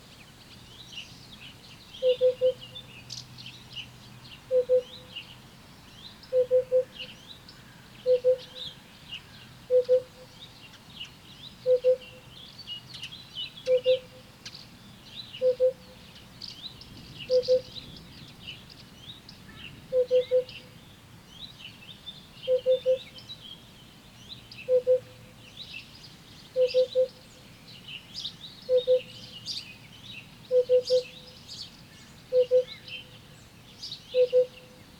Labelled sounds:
Eurasian Hoopoe (Upupa epops)
- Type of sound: song